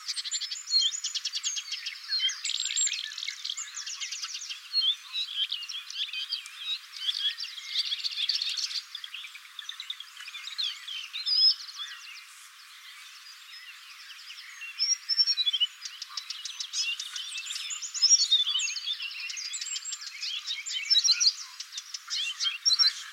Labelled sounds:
Blyth's Reed Warbler (Acrocephalus dumetorum)
- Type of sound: song
- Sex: male
- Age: adult
- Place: Kijkhuis (near Kekerdom), Ubbergen, Gelderland, Netherlands
- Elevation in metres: 10
- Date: 2020-05-27 11:38